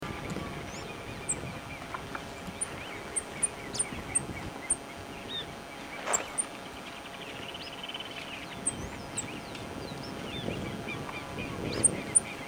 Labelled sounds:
Yellow Cardinal (Gubernatrix cristata)
- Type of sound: call
- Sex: female, male
- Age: adult
- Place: Barra do Quaraí, Rio Grande do Sul, Brazil
- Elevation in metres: 50
- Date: 2019-11-25 07:00